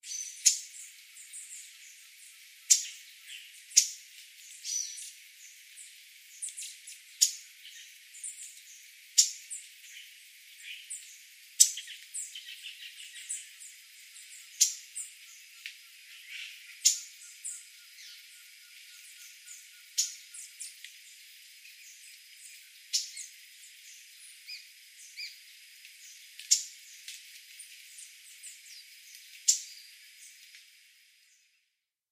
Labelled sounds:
Black-goggled Tanager (Trichothraupis melanops)
- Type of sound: call
- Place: Reserva Ecológica de Guapi Açu (REGUA), RJ, Brazil
- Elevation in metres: 30
- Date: 2015-09-06 11:00